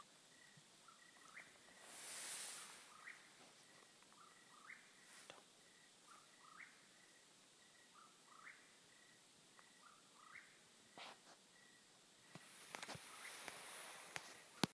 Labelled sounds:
Mexican Whip-poor-will (Antrostomus arizonae)
- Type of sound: call
- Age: adult
- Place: San Simon, Cochise County, Arizona, United States
- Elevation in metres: 1600
- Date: 2018-04-26 23:30